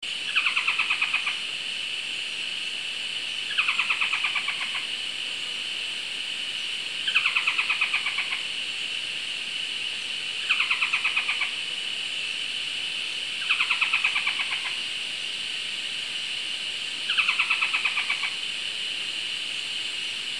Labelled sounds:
Chiriqui Foliage-gleaner (Automolus exsertus)
- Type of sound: song
- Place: La Gamba, Puntarenas, Costa Rica
- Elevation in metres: 80
- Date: 2019-02-11 02:30